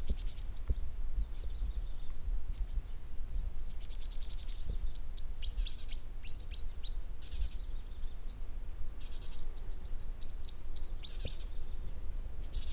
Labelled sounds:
Purple Sunbird (Cinnyris asiaticus)